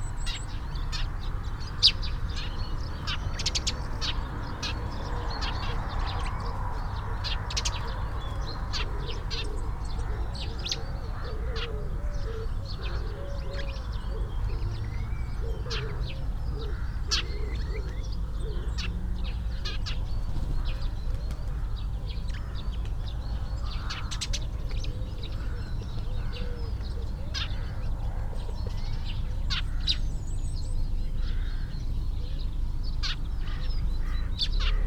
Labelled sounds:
Eurasian Tree Sparrow (Passer montanus)
- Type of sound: call